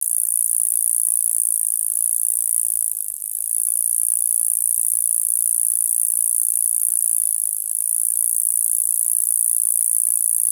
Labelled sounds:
Heath Bushcricket (Gampsocleis glabra)
- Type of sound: calling song
- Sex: male
- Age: adult
- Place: Oldenbroek, military grounds, Netherlands
- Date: 1999-08-30